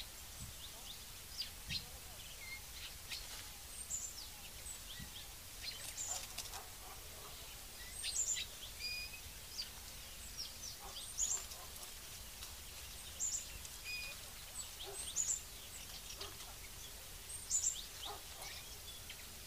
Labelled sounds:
Common Linnet (Linaria cannabina)